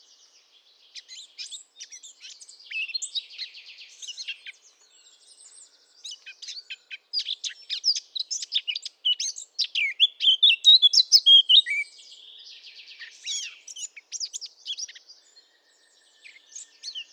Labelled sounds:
Eurasian Blackcap (Sylvia atricapilla)
- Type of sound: song, subsong
- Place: Ville-d'Avray, Hauts-de-Seine, Île-de-France, France
- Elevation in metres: 130
- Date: 2020-03-24 06:30